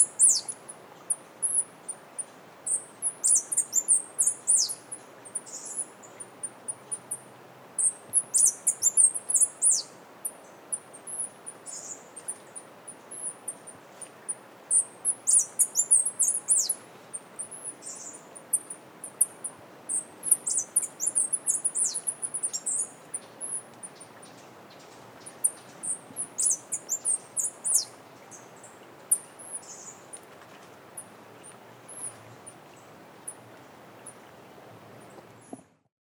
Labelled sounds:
Chestnut-capped Brushfinch (Arremon brunneinucha)